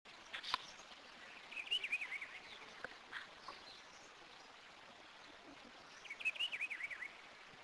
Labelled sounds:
Rufous-browed Peppershrike (Cyclarhis gujanensis)
- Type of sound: song
- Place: above La Concepcion, Managua, Nicaragua
- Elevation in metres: 730
- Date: 2011-07-26 11:30
- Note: song with notes falling down scale; brushy hillside; originally a "mystery song"